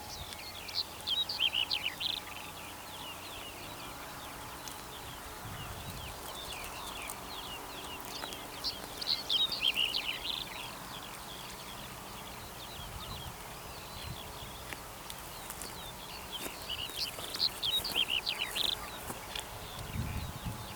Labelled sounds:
Red-headed Bunting (Emberiza bruniceps)
- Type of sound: song